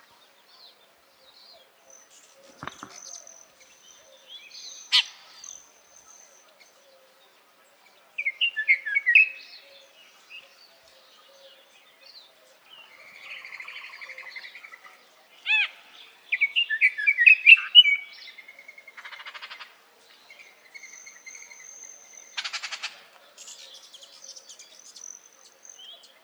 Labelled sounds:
Scott's Oriole (Icterus parisorum)